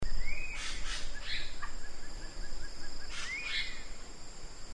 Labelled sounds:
Black Hawk-Eagle (Spizaetus tyrannus)
- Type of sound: song
- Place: Manu Learning Center, Madre de Dios, Peru
- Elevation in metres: 500
- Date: 2011-06-07 12:04
- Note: high-flying bird, unseen above canopy in advanced secondary forest